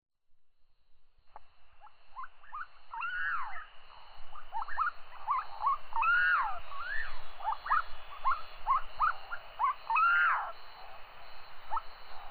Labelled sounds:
Pauraque (Nyctidromus albicollis)
- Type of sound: call
- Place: Rio Sapo, Morazan, El Salvador
- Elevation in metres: 750
- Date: 2013-01-29 20:00